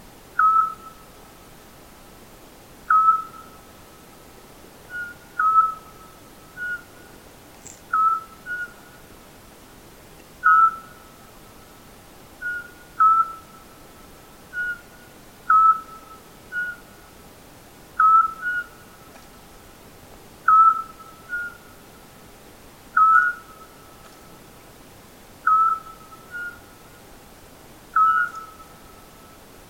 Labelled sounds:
Eurasian Scops Owl (Otus scops)
- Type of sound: song
- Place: Siipyy, Kristiinankaupunki, Finland
- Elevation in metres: 10
- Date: 2018-05-24 00:30
- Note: Voice heard several times between 23:55-01:30. Glaucidium passerinum female is heard also in the recording. Recording is analyzed and edited by Tero Linjama